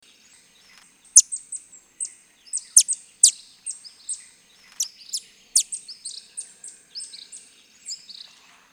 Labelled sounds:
Olive-capped Warbler (Setophaga pityophila)
- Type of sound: call
- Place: The Y, South Abaco, Bahamas
- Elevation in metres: 10
- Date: 2016-05-19 07:30
- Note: calls from the same pair as in XC331858, in response to pishing